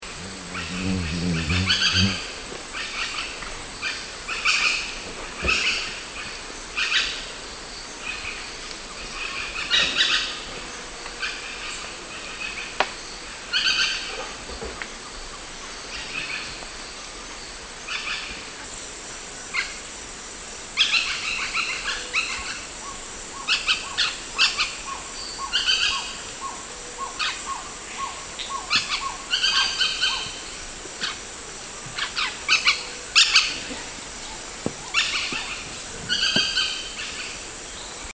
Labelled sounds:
Rose-fronted Parakeet (Pyrrhura roseifrons)
- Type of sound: call
- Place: Serranía Sadiri, Madidi NP, La Paz, Bolivia
- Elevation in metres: 900
- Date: 2019-10-09 16:54